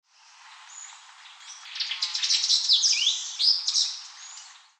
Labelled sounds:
Baglafecht Weaver (Ploceus baglafecht)
- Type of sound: call, song
- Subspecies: reichenowi
- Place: Gwassi Hills, Kenya
- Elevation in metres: 2100
- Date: 2015-10-28 16:00